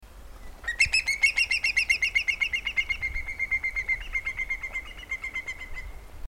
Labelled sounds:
Eurasian Whimbrel (Numenius phaeopus)
- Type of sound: flight call
- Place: Wasur National Park, Papua, Indonesia
- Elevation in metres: 10
- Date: 2012-09-28 14:00
- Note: Recorded at Ndalir (a coastal ranger post at the edge of Wasur National Park) -previously uploaded on Project Avocet as AV19349